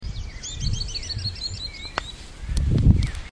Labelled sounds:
Southern Beardless Tyrannulet (Camptostoma obsoletum)
- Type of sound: song
- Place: Trilha da Figueira, Tavares, Rio Grande do Sul, Brazil
- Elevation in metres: 10
- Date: 2011-11-12 10:30